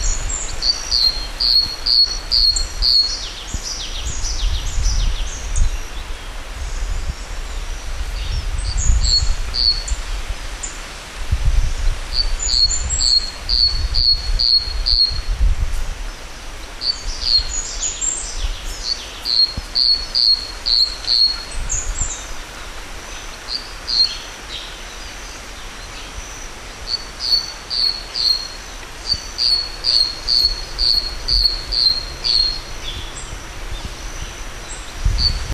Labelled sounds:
Javan Bush Warbler (Locustella montis)
- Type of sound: song